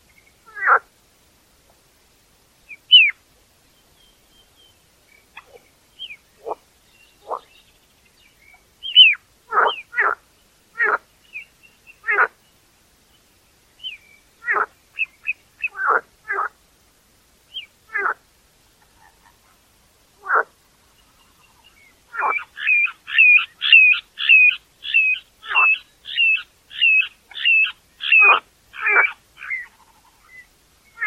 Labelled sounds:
Little Ringed Plover (Charadrius dubius)